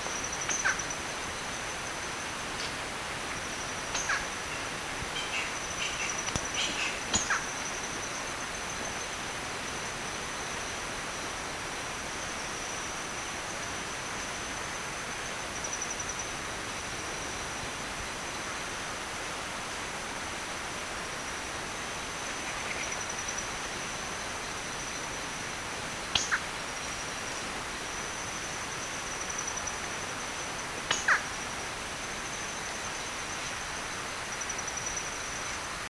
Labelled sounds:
Robust Woodpecker (Campephilus robustus)
- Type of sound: call